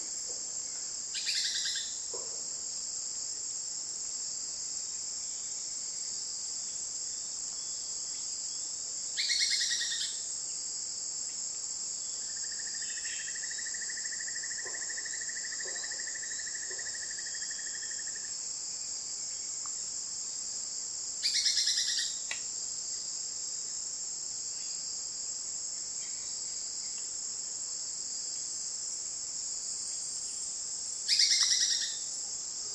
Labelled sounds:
Ocellated Woodcreeper (Xiphorhynchus ocellatus)
- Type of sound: call
- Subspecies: perplexus
- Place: Carauari, State of Amazonas, Brazil
- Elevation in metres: 90
- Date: 2015-07-10 06:30